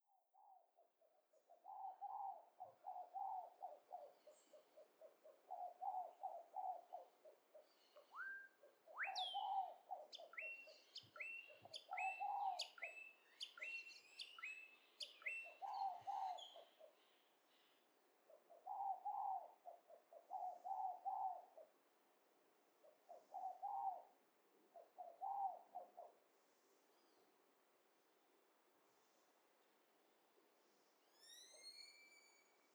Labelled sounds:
Inca Dove (Columbina inca)
- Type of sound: call
- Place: Santa Ana, Provincia de San José (United World College Costa Rica), Costa Rica
- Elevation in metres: 900
- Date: 2017-10-25 07:00
- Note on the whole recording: Clip edited using audacity. The vocalizing bird was sitting on the 'platform' like remnants of a Rufous-naped Wren nest. As it was vocalizing it was raising and lowering its tail. Another bird was perched in the same tree about a meter away. I was only 3-4 meters away during the recording. Eventually the vocalizing bird saw me and flew off, with the second bird following. Longer .wav file available upon request